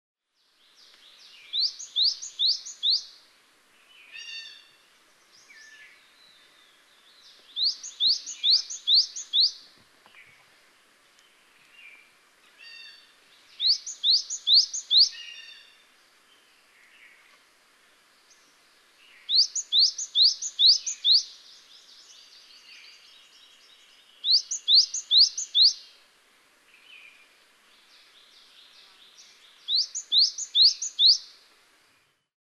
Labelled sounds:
Cinereous Tit (Parus cinereus)
- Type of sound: song
- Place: Corbett NP, Uttaranchal, India
- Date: 2019-04-09 15:30